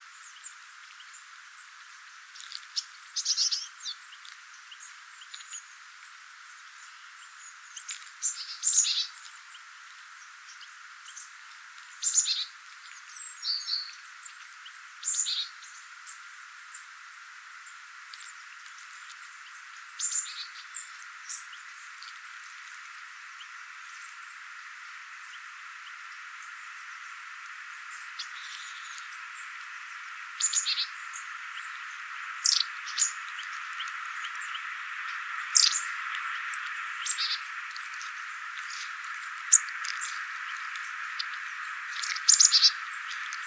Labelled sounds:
Eurasian Blue Tit (Cyanistes caeruleus)
- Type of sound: call
- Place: Augsburg, Lech km 47, 0--km 50, 4, Germany
- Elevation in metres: 500
- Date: 2013-11-30 08:30